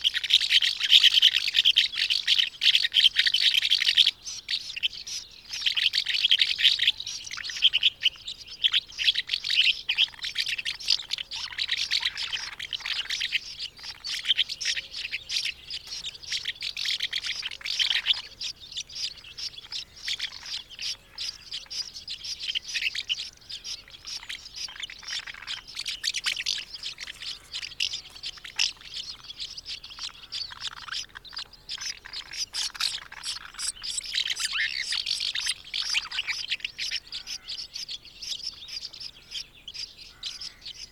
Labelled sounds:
Common House Martin (Delichon urbicum)